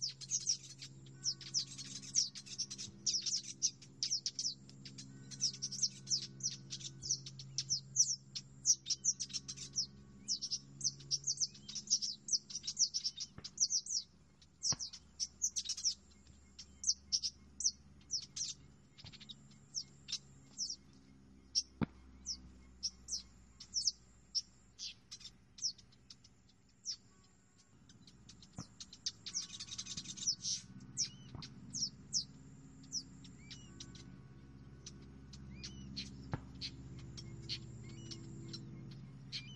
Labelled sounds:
Black-headed Weaver (Ploceus melanocephalus)